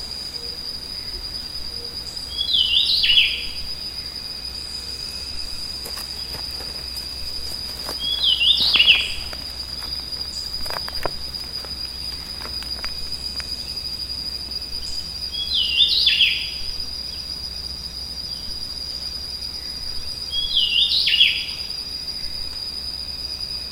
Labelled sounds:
Speckle-breasted Wren (Pheugopedius sclateri)
- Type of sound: long song